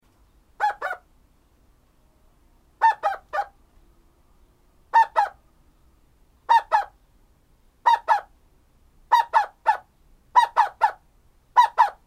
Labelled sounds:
Oriental Cuckoo (Cuculus optatus)
- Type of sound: song
- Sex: female, male
- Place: Tashtypskiy Rayon, Respúblika Khakásiya, Russian Federation
- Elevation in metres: 850
- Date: 2020-02-21 09:00